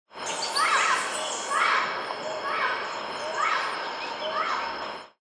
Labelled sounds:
Yellow-crowned Amazon (Amazona ochrocephala)
- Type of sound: call
- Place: Área urbana de la ciudad de Ibagué, Barrio Villacafé, Ibagué, Tolima, Colombia
- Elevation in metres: 1100
- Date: 2016-07-22 06:33